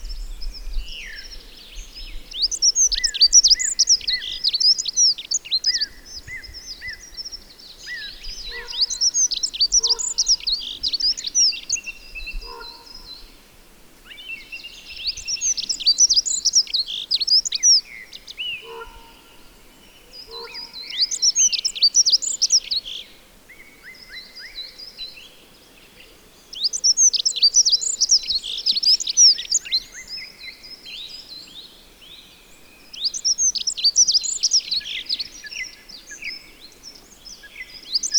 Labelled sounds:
Dunnock (Prunella modularis)